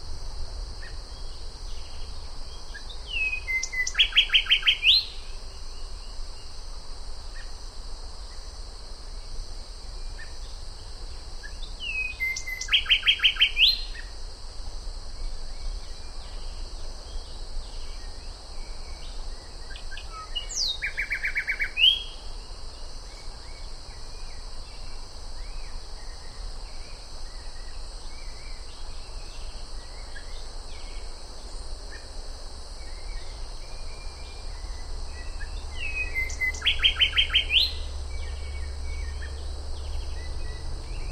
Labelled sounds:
Sinaloa Wren (Thryophilus sinaloa)
- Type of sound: song